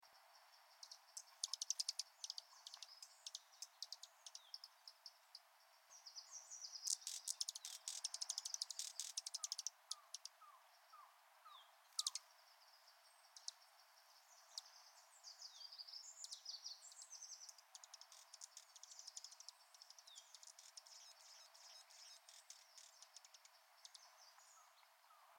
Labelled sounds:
White-eared Hummingbird (Basilinna leucotis)
- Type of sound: song
- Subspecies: leucotis
- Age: adult
- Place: Cañada de León, Santa Catarina Ixtepeji, Oaxaca, Mexico
- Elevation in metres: 2900
- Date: 2021-12-20 07:00